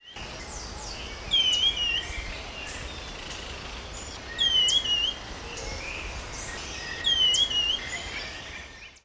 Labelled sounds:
Cinnamon Becard (Pachyramphus cinnamomeus)
- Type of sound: song
- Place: Azulita area Merida, Venezuela
- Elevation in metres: 2500
- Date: 2015-01-20 07:00